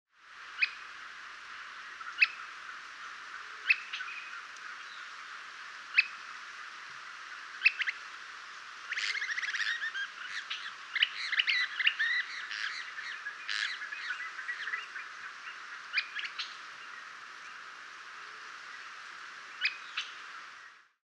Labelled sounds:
Brown-crested Flycatcher (Myiarchus tyrannulus)
- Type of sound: call
- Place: Calilegua NP, Jujuy, Argentina
- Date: 2013-10-21 10:00